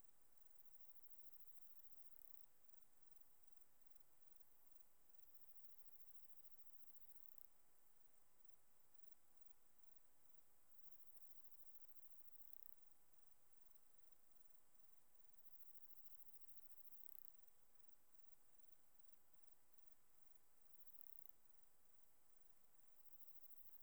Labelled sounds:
Platycleis affinis
- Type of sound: calling song
- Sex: male
- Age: adult
- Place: (Castilla y León: Avila) Puerto del Pico 17 july 2019 loc 1, Spain
- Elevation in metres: 1400
- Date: 2019-07-17 12:23